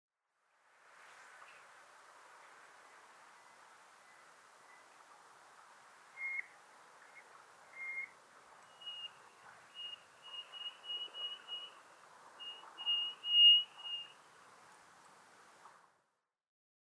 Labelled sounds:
Greater Hoopoe-Lark (Alaemon alaudipes)
- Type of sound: song
- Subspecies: alaudipes
- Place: 100 km from Tan Tan, Morocco
- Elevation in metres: 209
- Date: 2014-03-07 10:30